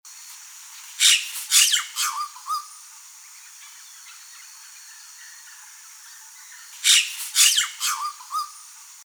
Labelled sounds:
Yellow-rumped Cacique (Cacicus cela)
- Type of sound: call
- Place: Finca San Jorge, Morelia/Caquetá, Colombia
- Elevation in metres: 240
- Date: 2020-04-18 14:00